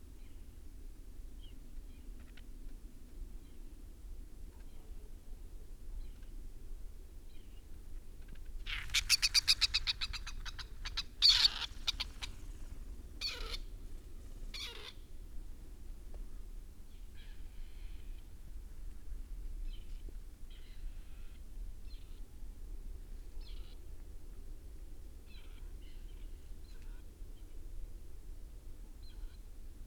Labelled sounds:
Grey Partridge (Perdix perdix)